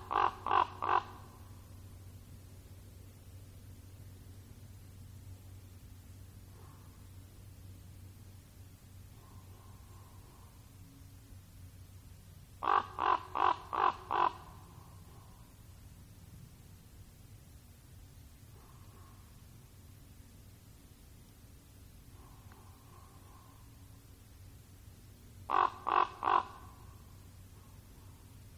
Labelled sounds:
Northern Raven (Corvus corax)
- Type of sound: call